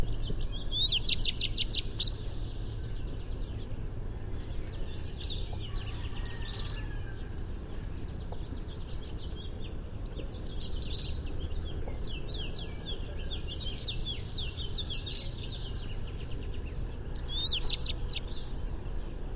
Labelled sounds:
Yellow-eyed Junco (Junco phaeonotus)
- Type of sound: song
- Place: Isla de las aves, Atlacomulco, Estado de México, Mexico
- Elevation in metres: 2700
- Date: 2017-06-23 08:30